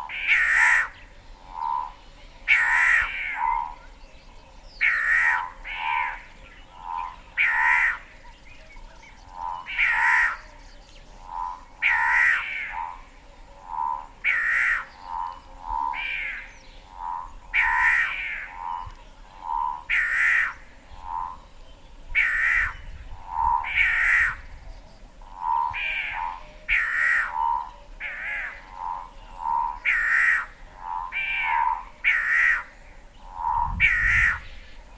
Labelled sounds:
Tropical Boubou (Laniarius major)
- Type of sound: call